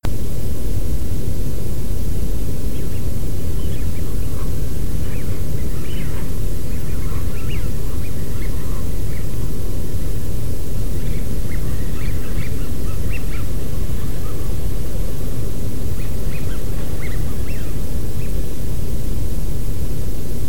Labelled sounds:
Eurasian Wigeon (Mareca penelope)
- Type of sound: flight call, nocturnal flight call
- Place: Great Britain (near Hunmanby), North Yorkshire, England, United Kingdom
- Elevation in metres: 60
- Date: 2020-01-18 03:34